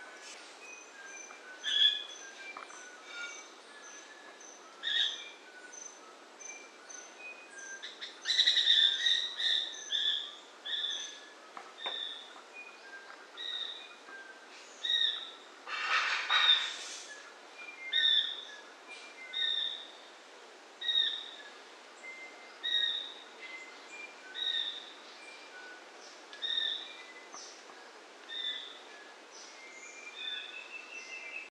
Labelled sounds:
Blue-fronted Parrotlet (Touit dilectissimus)